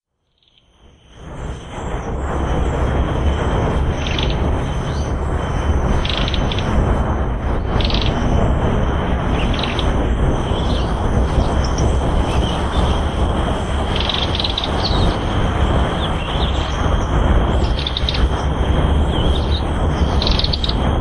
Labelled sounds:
Yellow-rumped Flycatcher (Ficedula zanthopygia)
- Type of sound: call
- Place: Bidadari Park, Singapore
- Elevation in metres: 30
- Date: 2012-10-14 14:30